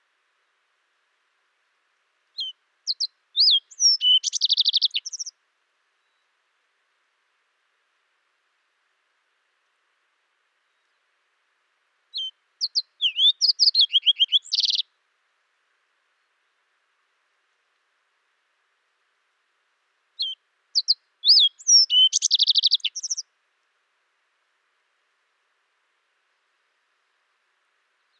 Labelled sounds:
Slate-colored Fox Sparrow (Passerella schistacea)
- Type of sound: song